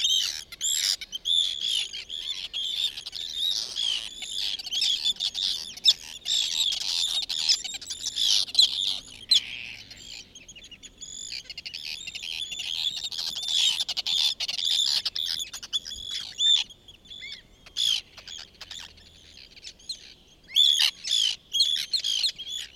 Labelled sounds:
Arctic Tern (Sterna paradisaea)